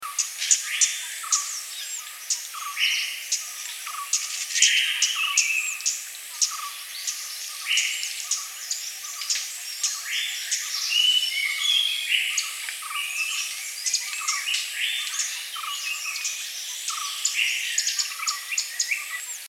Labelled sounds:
Nilgiri Flowerpecker (Dicaeum concolor)
- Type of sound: call
- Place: Thattekad Bird Sanctuary--Urulanthanni, Idukki County, Kerala, India
- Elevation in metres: 60
- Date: 2016-02-01 11:17